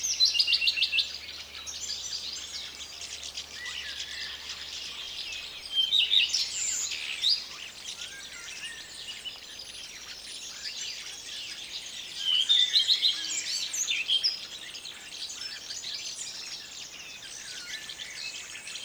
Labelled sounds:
Common Redstart (Phoenicurus phoenicurus)
- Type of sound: song